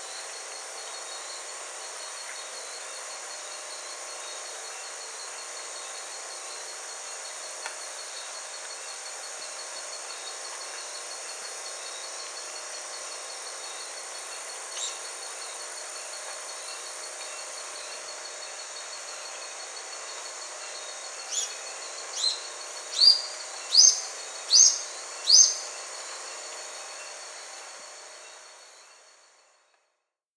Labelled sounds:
Orange-eyed Flatbill (Tolmomyias traylori)
- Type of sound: song